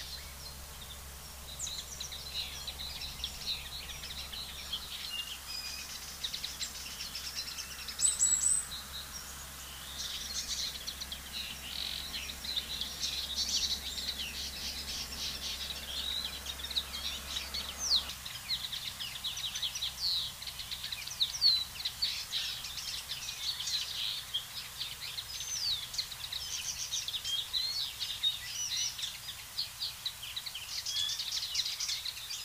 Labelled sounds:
Common Linnet (Linaria cannabina)